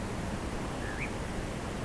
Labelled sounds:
European Nightjar (Caprimulgus europaeus)
- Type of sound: call
- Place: Ventiseri, Haute-Corse, Corse, France
- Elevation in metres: 0
- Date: 2019-09-06 05:30